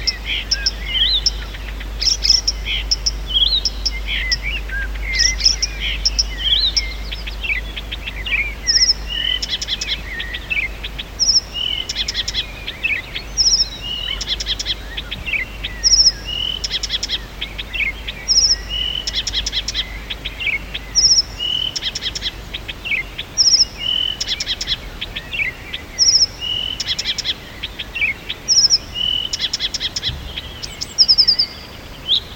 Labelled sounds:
Blyth's Reed Warbler (Acrocephalus dumetorum)
- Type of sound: song